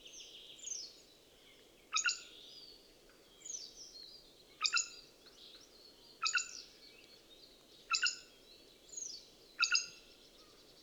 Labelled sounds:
Great Grey Shrike (Lanius excubitor)
- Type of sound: song